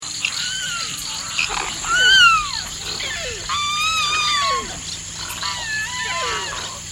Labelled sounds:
Limpkin (Aramus guarauna)
- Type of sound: call
- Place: Close to Trinidad, along road to San Javier, Beni, Bolivia
- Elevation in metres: 125
- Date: 1997-02-19 19:00